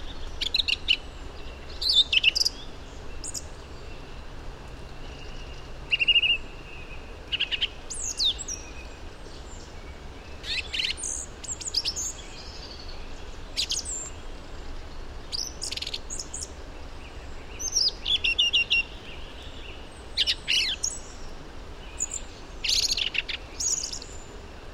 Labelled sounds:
Song Thrush (Turdus philomelos)
- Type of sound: song